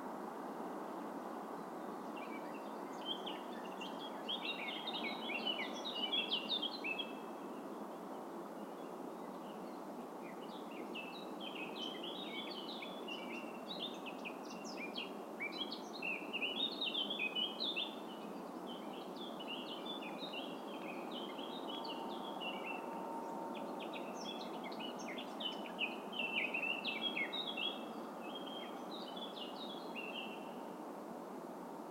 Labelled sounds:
Eurasian Blackcap (Sylvia atricapilla)
- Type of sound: song